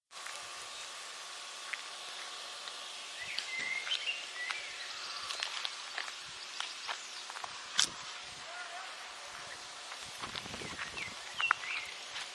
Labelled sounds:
Common Blackbird (Turdus merula)
- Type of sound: call, song
- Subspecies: syriacus
- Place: Near Hula Valley Nature Preserve, HaZafon, Israel
- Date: 2011-04-19 16:00
- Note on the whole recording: Noise filtered out. Unseen, late afternoon